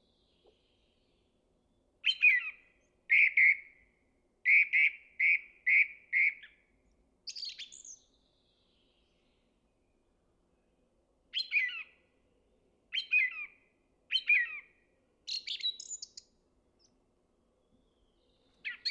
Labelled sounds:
Song Thrush (Turdus philomelos)
- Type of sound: song